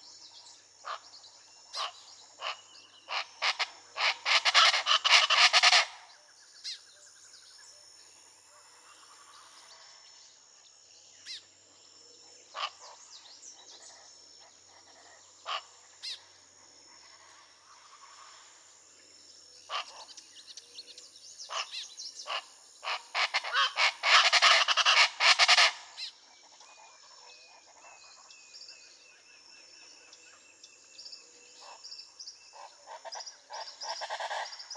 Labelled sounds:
Colombian Chachalaca (Ortalis columbiana)
- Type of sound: song